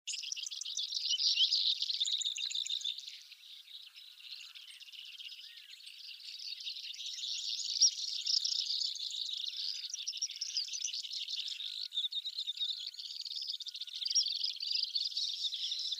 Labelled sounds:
Brewer's Sparrow (Spizella breweri)
- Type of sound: song
- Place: San Bernardino National Wildlife Refuge, Cochise County, Arizona, United States
- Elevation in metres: 1100
- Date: 2020-03-31 07:43